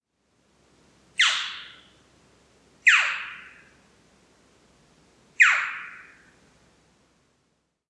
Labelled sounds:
Boreal Owl (Aegolius funereus)
- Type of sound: flight call
- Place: Överrödå, Umeå, Västerbottens län, Sweden
- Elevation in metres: 280
- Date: 2021-10-11 04:30